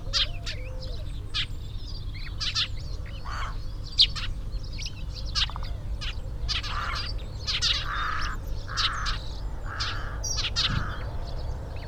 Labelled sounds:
Eurasian Tree Sparrow (Passer montanus)
- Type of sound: call